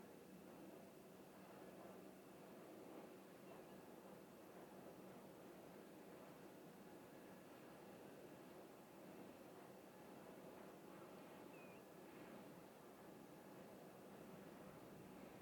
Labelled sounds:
Common Ringed Plover (Charadrius hiaticula)
- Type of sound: nocturnal flight call
- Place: Pó, Bombarral, Leiria, Portugal
- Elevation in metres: 40
- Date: 2020-08-22 02:30